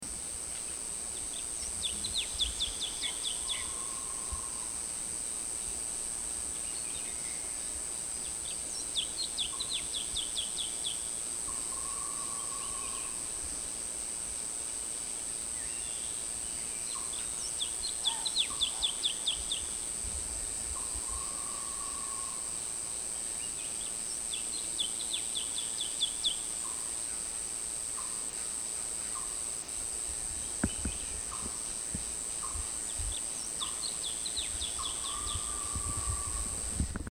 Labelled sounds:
Orange-bellied Leafbird (Chloropsis hardwickii)
- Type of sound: song
- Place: Telecom loop. Fraser's Hill (Bukit Fraser), Pahang, Malaysia
- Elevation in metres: 1300
- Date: 2022-06-02 07:30